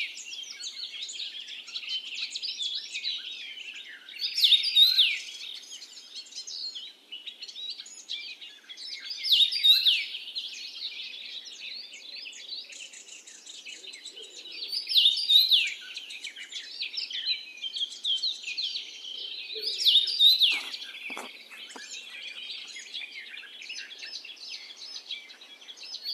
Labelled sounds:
Common Rosefinch (Carpodacus erythrinus)
- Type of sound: song